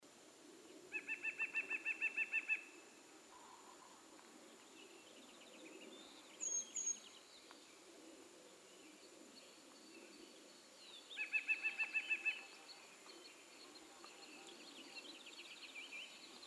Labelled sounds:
White-breasted Nuthatch (Sitta carolinensis)
- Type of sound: song
- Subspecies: aculeata
- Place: above Fawnskin, San Bernardino Mountinas, San Bernardino County, California, United States
- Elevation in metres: 2300
- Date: 1997-05-20
- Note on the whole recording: rather rapid songs rather than calls and then short songs, or songs used more like calls?